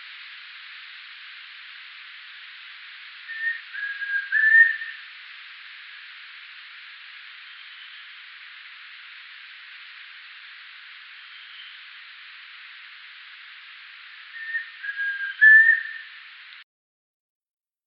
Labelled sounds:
White-bellied Antpitta (Grallaria hypoleuca)
- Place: Cabañas San Isidro, Cosanga, Quijos, Napo, Ecuador
- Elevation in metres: 2100
- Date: 2021-09-28 11:00